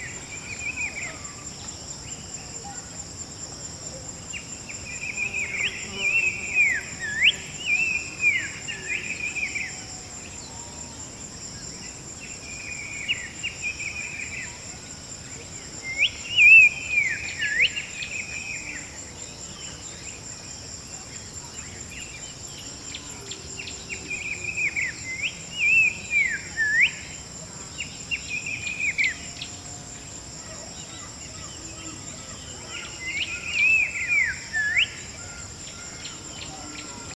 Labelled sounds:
Black-crowned Tchagra (Tchagra senegalus)
- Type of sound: song